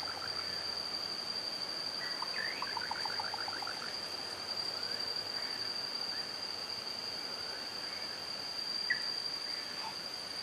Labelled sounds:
Little Nightjar (Setopagis parvula)